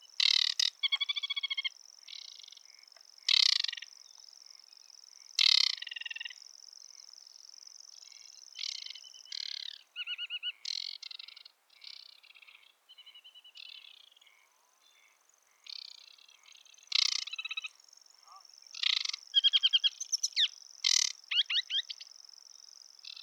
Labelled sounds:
Aquatic Warbler (Acrocephalus paludicola)
- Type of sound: song
- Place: Lawki Swamp, Biebrza NP, Gm. Trzcianne, moniecki, podlaskie, Poland
- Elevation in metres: 100
- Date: 2020-05-09 21:35